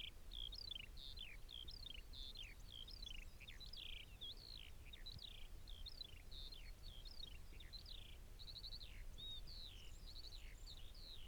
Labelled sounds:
Eurasian Skylark (Alauda arvensis)
- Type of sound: song